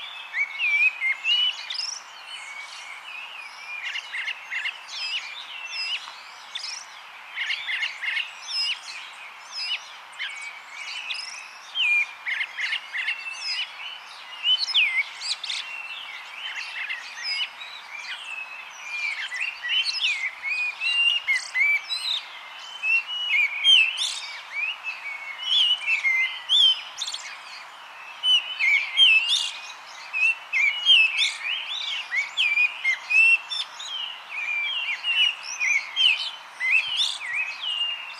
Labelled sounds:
Great Thrush (Turdus fuscater)
- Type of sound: song